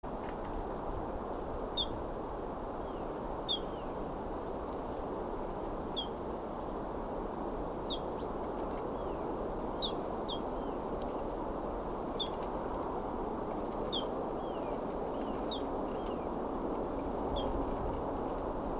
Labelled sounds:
Great Tit (Parus major)
- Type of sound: call
- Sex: male
- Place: Cheboksary, gorod Cheboksary, Республика Чувашская - Чувашия, Russian Federation
- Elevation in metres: 190
- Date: 2015-03-27 10:00